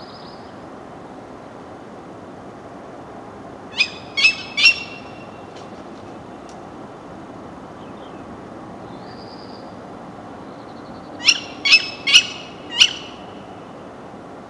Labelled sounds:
Tawny Owl (Strix aluco)
- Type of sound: call